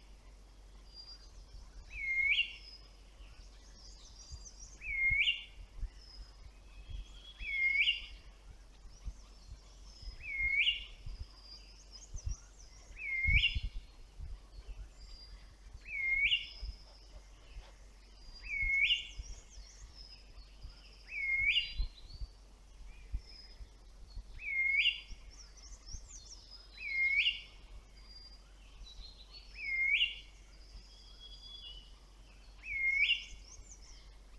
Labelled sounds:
Chestnut-crowned Laughingthrush (Trochalopteron erythrocephalum)
- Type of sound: call